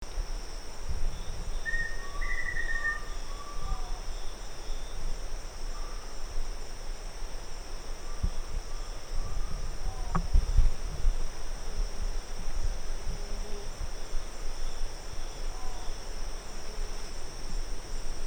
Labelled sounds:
Black-faced Antthrush (Formicarius analis)
- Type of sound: song
- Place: Ramal Icuriã, Assis Brasil, Acre, Brazil
- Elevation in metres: 320
- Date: 2013-06-25 16:30